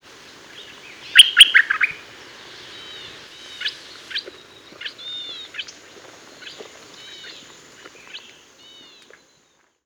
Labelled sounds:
Stripe-throated Bulbul (Pycnonotus finlaysoni)
- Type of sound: call
- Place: Cat Tien National Park, Cochinchina, Vietnam
- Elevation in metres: 70
- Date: 2013-01-01 08:37